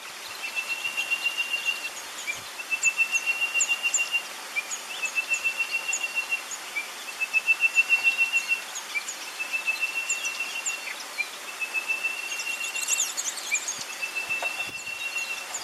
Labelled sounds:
Orange-breasted Bushshrike (Chlorophoneus sulfureopectus)
- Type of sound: song
- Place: Port Alfred, Western District, Eastern Cape, South Africa
- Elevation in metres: 0
- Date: 2016-01-02 06:19